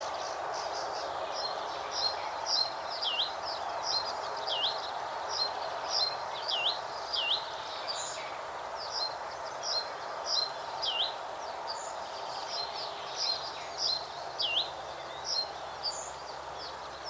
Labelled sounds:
Common Reed Bunting (Emberiza schoeniclus)
- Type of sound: song
- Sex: male
- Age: adult
- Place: Örstig, Nyköping Municipality, Södermanland County, Sweden
- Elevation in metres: 0
- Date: 2022-06-05
- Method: in the hand
- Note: Hábitat consistente en marisma costera con orillas con abundante carrizo